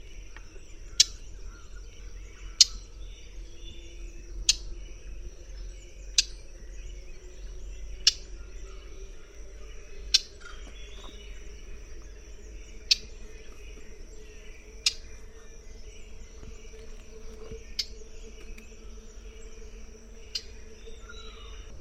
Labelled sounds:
Blyth's Reed Warbler (Acrocephalus dumetorum)
- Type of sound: call
- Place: Khotigao, Uttara Kannada, Goa, India
- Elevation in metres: 110
- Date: 2009-03-09 06:35